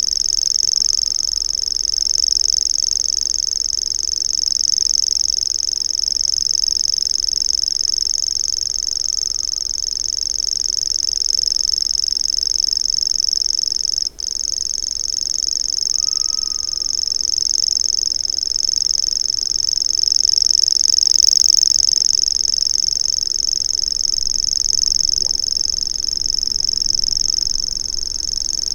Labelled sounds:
Common Grasshopper Warbler (Locustella naevia)
- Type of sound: song